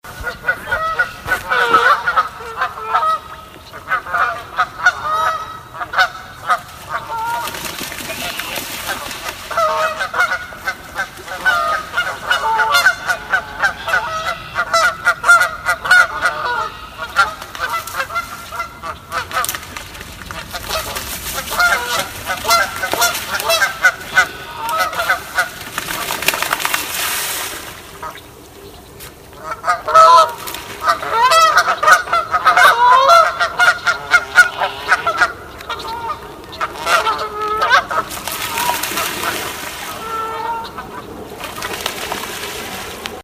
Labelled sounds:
Canada Goose (Branta canadensis)
- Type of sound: call
- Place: Huntley Meadows Park, Fairfax County, Virginia, United States
- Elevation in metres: 10
- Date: 2017-04-05 17:30
- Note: 4 birds chasing and fighting with each other from about 25ft with much splashing heard in the recording. Amplified and high pass filter with Audacity